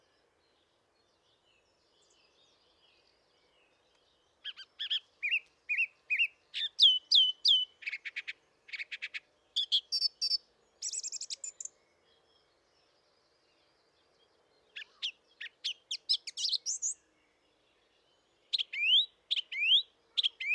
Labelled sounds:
Song Thrush (Turdus philomelos)
- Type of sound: imitation, song, mimicry/imitation
- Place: Tara Hill, Wexford, County Wexford, Ireland
- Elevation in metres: 240
- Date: 2022-04-26 08:00